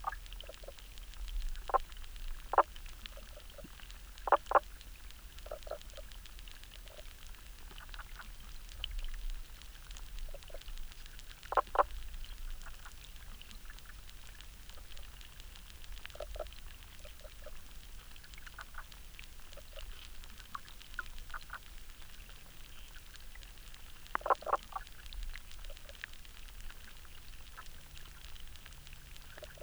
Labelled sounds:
Common Spadefoot (Pelobates fuscus)
- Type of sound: advertisement call